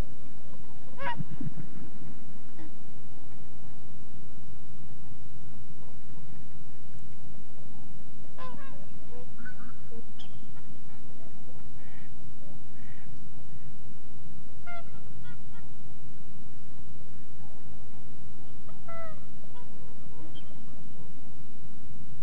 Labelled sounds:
Whooper Swan (Cygnus cygnus)
- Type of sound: nocturnal flight call